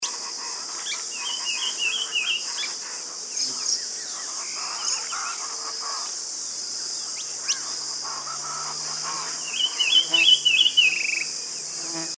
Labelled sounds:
Ashy-headed Greenlet (Hylophilus pectoralis)
- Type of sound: song
- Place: Transpantaneira south of Pixaim, MT, Brazil
- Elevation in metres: 110
- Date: 2000-09-20 07:12